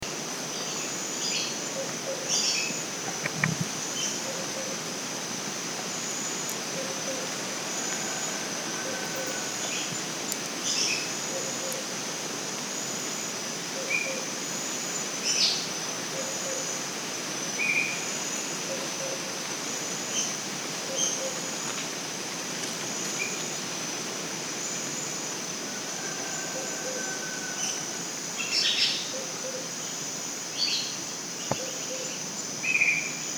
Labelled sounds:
Tanimbar Boobook (Ninox forbesi)
- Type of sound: song
- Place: Tanimbar Islands: Site 1 Yamdena, Maluku, Indonesia
- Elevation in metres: 40
- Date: 2012-08-19 05:00
- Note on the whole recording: The owl is giving the distant double note. Possibly a good species